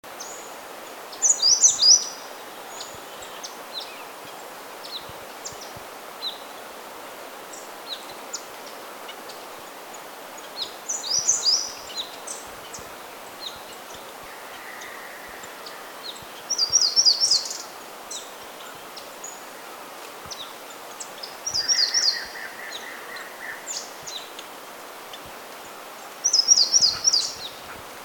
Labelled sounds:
Ashy-throated Warbler (Phylloscopus maculipennis)
- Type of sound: song
- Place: below Lama Camp, India
- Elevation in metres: 2300
- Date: 2017-03-02 06:30